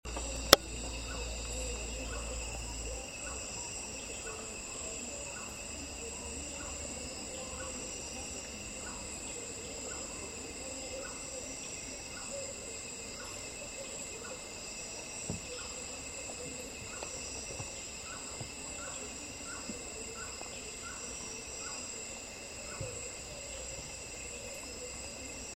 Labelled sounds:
Brown Nightjar (Veles binotatus)
- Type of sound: call
- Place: Kakum Nationalpark, Ghana
- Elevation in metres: 190
- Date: 2013-03-27 18:30
- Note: Calling at dusk, they only seem to call for a short period